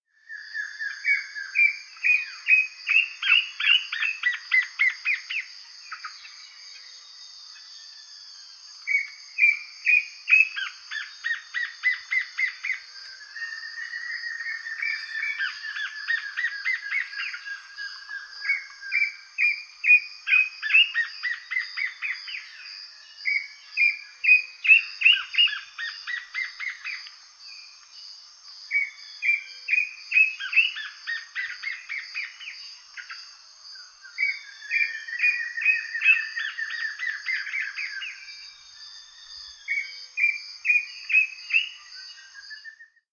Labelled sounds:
Black Antbird (Cercomacroides serva)
- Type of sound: song
- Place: Manu Amazonia Lodge, Cuzco, Peru
- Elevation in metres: 200
- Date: 2009-07-21 07:30
- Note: ID certainty 100%. (Archiv. tape 542 side A track 44 seq. A)